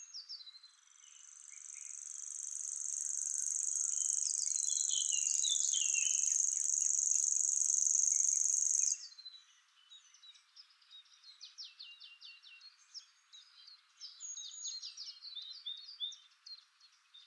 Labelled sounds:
Common Grasshopper Warbler (Locustella naevia)
- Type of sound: song
- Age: adult
- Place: Dahme-Spreewald (near Heidesee), Brandenburg, Germany
- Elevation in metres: 40
- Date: 2023-06-02 05:28